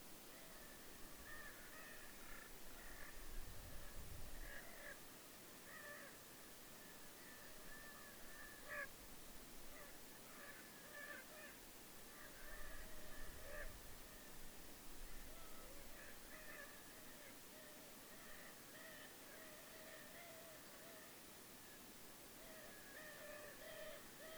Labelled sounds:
Lear's Macaw (Anodorhynchus leari)
- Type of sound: call